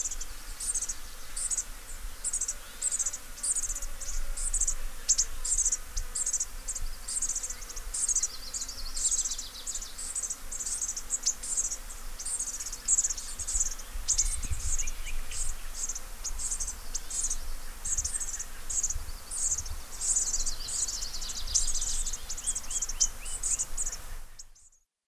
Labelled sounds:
American Bushtit (Psaltriparus minimus)
- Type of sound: call